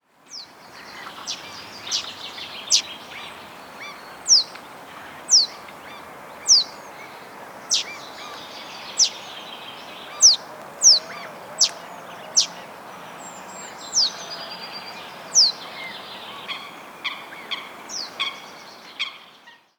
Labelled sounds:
Common Reed Bunting (Emberiza schoeniclus)
- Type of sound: call
- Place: Strömsinlahti, Helsinki, Uusimaa, Finland
- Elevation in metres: 0
- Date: 2022-04-21 09:20